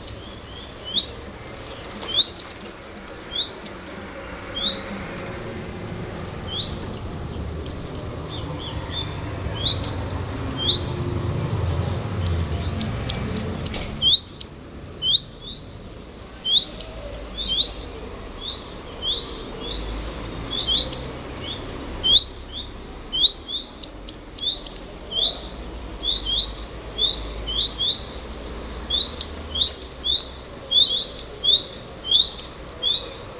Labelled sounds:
Common Redstart (Phoenicurus phoenicurus)
- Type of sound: alarm call